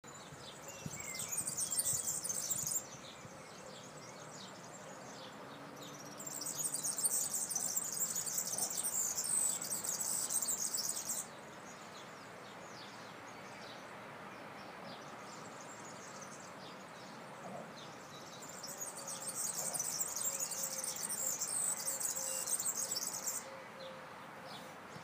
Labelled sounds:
European Serin (Serinus serinus)
- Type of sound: song
- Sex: male
- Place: Fiume Entella, Lavagna (GE), Italy
- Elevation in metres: 10
- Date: 2016-05-22 16:30
- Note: Singing from the top of a tree alongside the river. An other individual was duetting from a distance